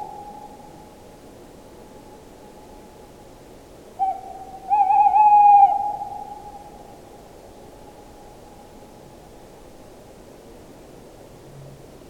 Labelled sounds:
Tawny Owl (Strix aluco)